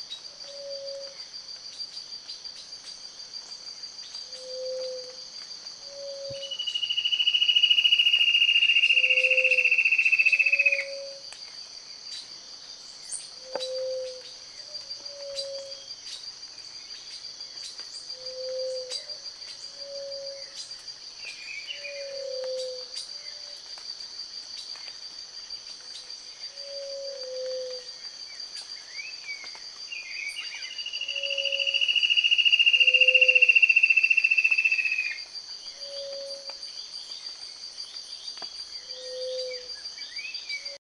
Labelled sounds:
White-browed Antbird (Myrmoborus leucophrys)
- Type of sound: song